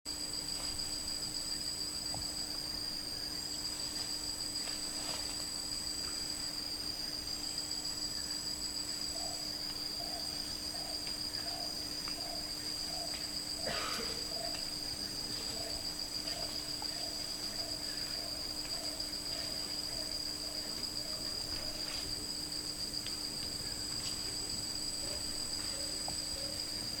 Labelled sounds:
Scarlet-crowned Barbet (Capito aurovirens)